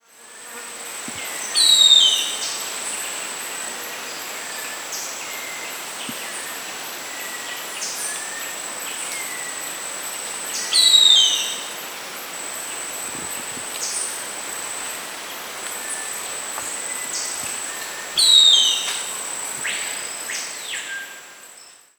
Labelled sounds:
Black-faced Hawk (Leucopternis melanops)
- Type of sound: song
- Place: Montagne des Singes, Kourou, French Guiana
- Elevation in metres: 60
- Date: 2020-01-23 14:00